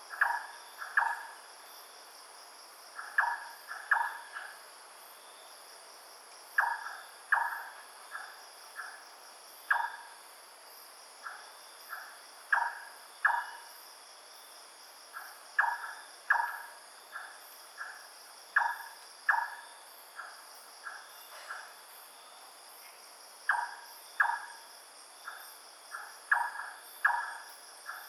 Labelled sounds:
Large-tailed Nightjar (Caprimulgus macrurus)
- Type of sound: song